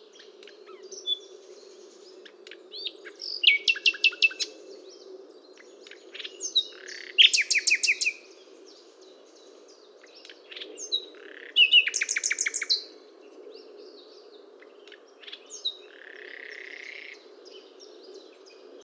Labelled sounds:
Common Nightingale (Luscinia megarhynchos)
- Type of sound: song